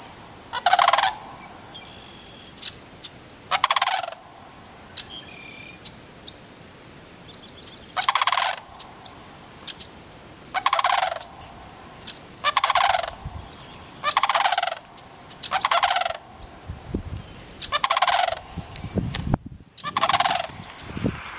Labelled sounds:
Sandhill Crane (Antigone canadensis)
- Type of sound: song
- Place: Beauvais Lake PP, Canada
- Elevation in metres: 1400
- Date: 2018-06-27 09:00